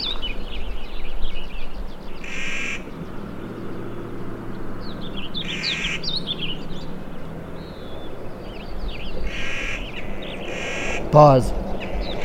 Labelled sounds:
Clark's Nutcracker (Nucifraga columbiana)
- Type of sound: call